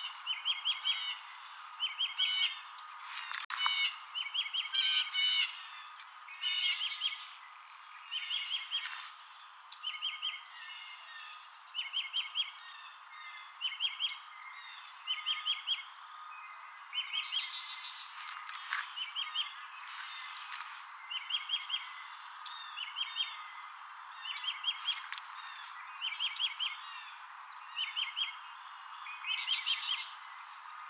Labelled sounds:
Tufted Titmouse (Baeolophus bicolor)
- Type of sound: song